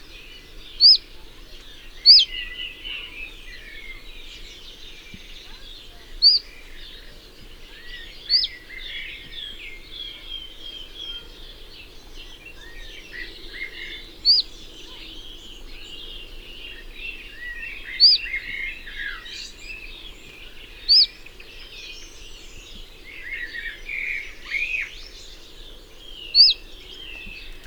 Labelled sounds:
Common Chiffchaff (Phylloscopus collybita)
- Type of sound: call
- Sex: male
- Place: Porth Hellick, Isles of Scilly, England, United Kingdom
- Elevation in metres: 5
- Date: 2017-05-27 19:55
- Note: Sweeoo call type H1 (see Caluta 6:1). Male of a breeding pair; female also had sweeoo call, but not recorded. Recording unedited except for cropping, normalizing to -3 dB and some base reduction to remove traffic noise. Same as XC372424